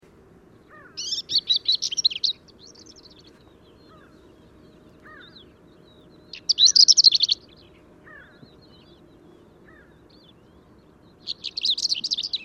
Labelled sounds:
Greater Short-toed Lark (Calandrella brachydactyla)
- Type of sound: song
- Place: Alfés, el Segrià, Catalunya, Spain
- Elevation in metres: 220
- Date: 2022-06-11 11:00